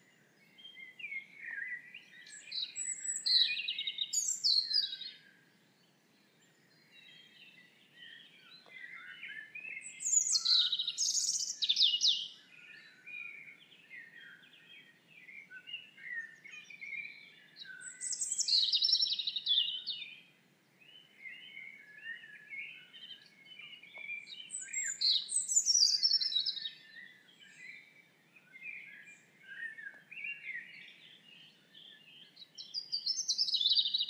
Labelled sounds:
European Robin (Erithacus rubecula)
- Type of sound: song